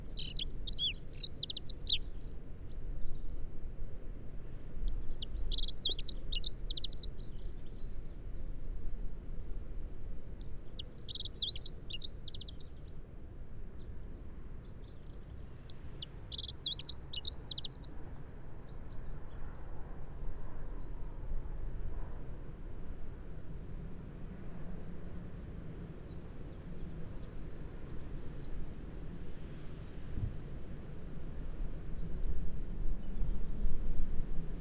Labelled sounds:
Dunnock (Prunella modularis)
- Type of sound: song
- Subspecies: occidentalis
- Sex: male
- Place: Ryedale District (near Helperthorpe), North Yorkshire, England, United Kingdom
- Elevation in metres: 80
- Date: 2018-03-19 05:48